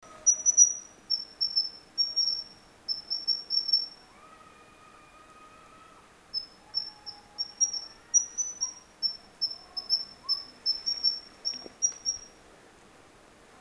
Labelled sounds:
Spotted Elachura (Elachura formosa)
- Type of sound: song
- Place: Sanqing Shan, Jiangxi, China
- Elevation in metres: 900
- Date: 2010-10-02 11:00
- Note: [The altitude maybe inaccurate - perhaps 100m higher]